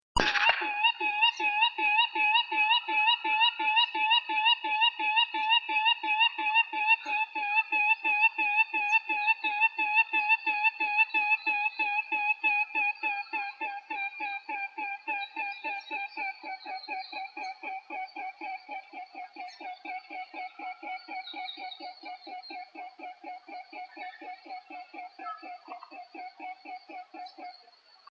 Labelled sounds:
Red-chested Flufftail (Sarothrura rufa)
- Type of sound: call
- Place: Nyungwe Forest, Rwanda
- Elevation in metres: 1940
- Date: 2010-11-17 11:39
- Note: bird was calling about half metre from me but still remained hidden